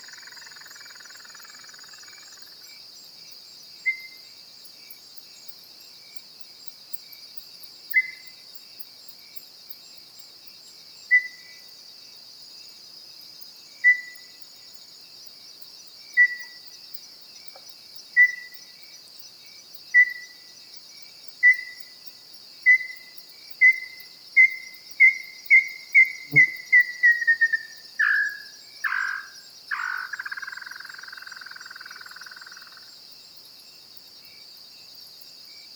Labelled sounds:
Small-billed Tinamou (Crypturellus parvirostris)
- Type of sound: song